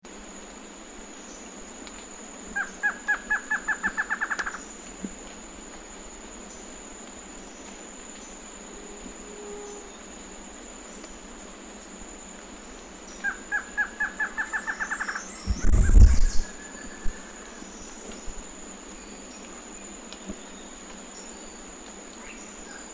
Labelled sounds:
Sooretama Slaty Antshrike (Thamnophilus ambiguus)
- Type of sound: song
- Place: Ipê - Belmonte, Bahia, Brazil
- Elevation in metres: 80
- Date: 2011-10-26 06:30